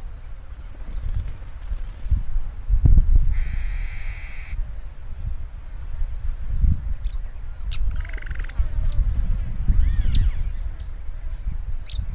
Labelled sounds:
Northern Fiscal (Lanius humeralis)
- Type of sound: song